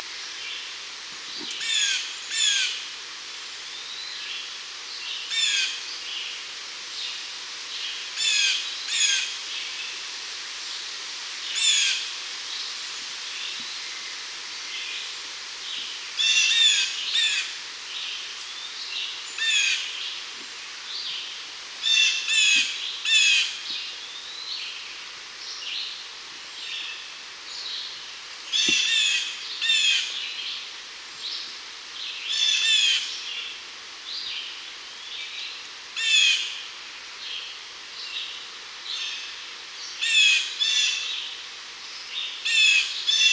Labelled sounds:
Blue Jay (Cyanocitta cristata)
- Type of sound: call
- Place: Westchester Township (near Chesterton), Porter County, Indiana, United States
- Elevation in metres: 180
- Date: 2022-06-27 10:30